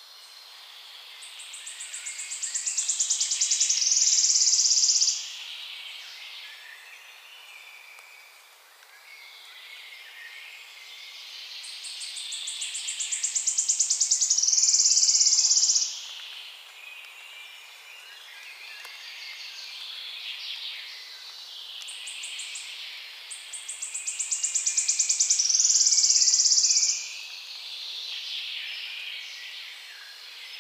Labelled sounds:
Wood Warbler (Phylloscopus sibilatrix)
- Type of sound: song